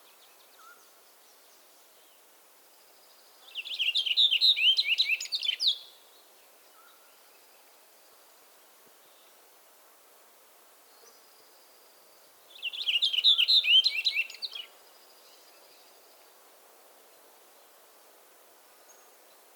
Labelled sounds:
Cassin's Finch (Haemorhous cassinii)
- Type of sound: song